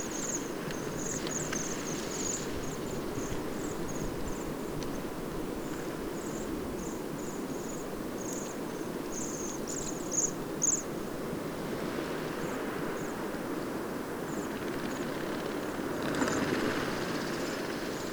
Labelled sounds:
Bohemian Waxwing (Bombycilla garrulus)
- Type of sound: call